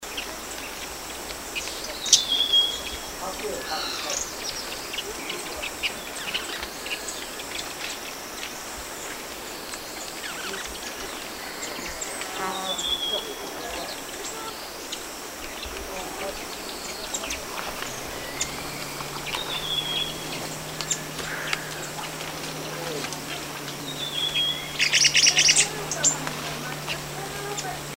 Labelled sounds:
Rufous Sibia (Heterophasia capistrata)
- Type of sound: call, song
- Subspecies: bayleyi
- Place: Namling, Bhutan
- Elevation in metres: 850
- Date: 2012-11-20 10:00